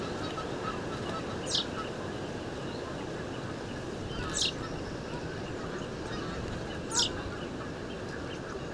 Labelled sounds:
Common Chaffinch (Fringilla coelebs)
- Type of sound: call
- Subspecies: coelebs
- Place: Oudewater, Oudewater, Utrecht, Netherlands
- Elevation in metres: 0
- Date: 2021-05-23 9:20